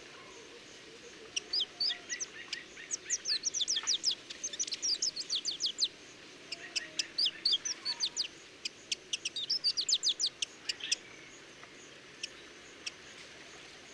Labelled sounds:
Variable Sunbird (Cinnyris venustus)